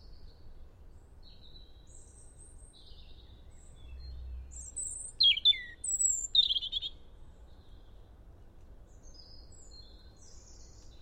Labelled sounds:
European Robin (Erithacus rubecula)
- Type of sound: song